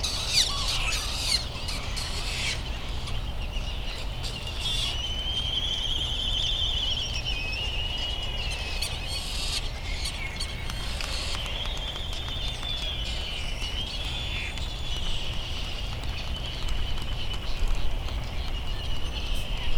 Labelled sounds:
Laysan Albatross (Phoebastria immutabilis)